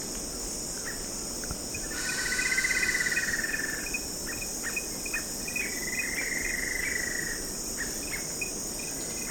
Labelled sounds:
Spot-backed Antwren (Herpsilochmus dorsimaculatus)
- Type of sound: song
- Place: Puerto Santander, Amazonas, Colombia
- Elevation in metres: 260
- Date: 2019-08-18 13:51